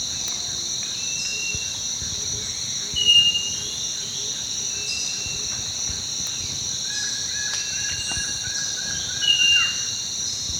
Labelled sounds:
Plain-winged Antshrike (Thamnophilus schistaceus)
- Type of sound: duet